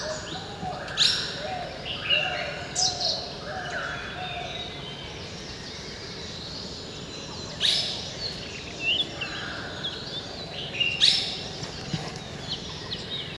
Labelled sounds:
Plum-headed Parakeet (Psittacula cyanocephala)